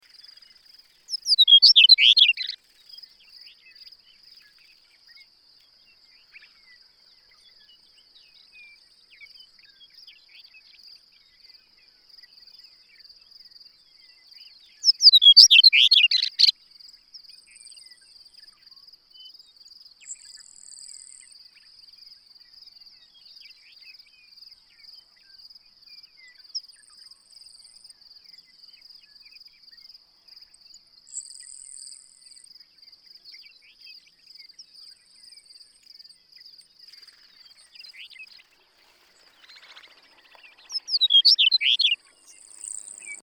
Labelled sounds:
Chestnut-collared Longspur (Calcarius ornatus)
- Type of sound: song
- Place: Lemmon Lake Road, Grand River National Grasslands, Perkins Co., South Dakota, United States
- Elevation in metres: 720
- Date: 2012-06-11 06:15
- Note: natural vocalization; three song strophes from the same individual as XC104370, the first in flight, the second while perched, and the third in flight